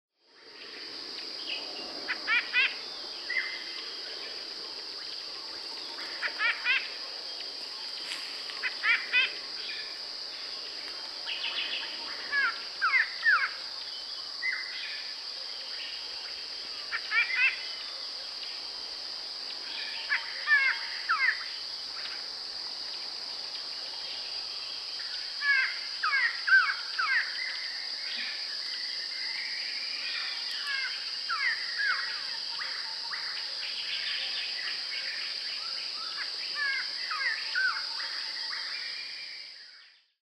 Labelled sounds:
Yellow-bellied Greenbul (Chlorocichla flaviventris)
- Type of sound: call
- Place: Mavunda forest north of Nyundu, North-western province, Zambia
- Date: 2019-09-24 07:00